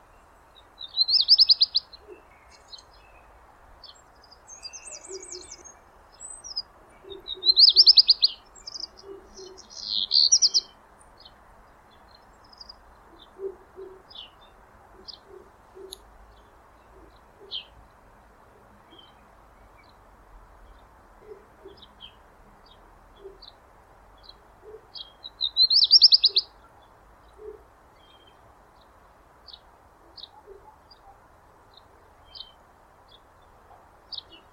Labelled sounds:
Black Redstart (Phoenicurus ochruros)
- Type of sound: song
- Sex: male
- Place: Traseiras do Centro de Saúde de Infias, São Vicente, Braga, Portugal
- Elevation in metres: 180
- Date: 2023-04-18 10:46